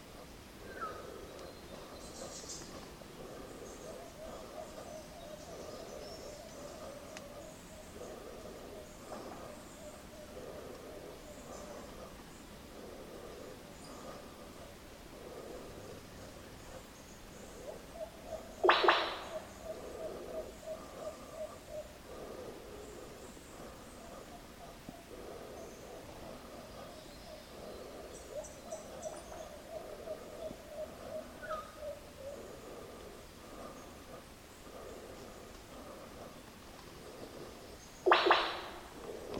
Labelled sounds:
Black Sicklebill (Epimachus fastosus)
- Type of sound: call